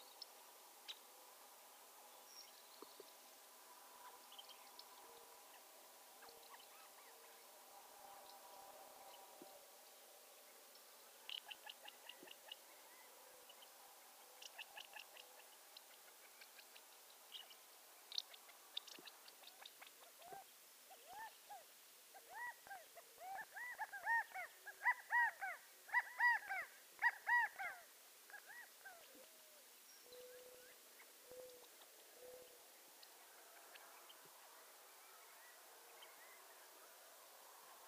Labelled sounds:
California Quail (Callipepla californica)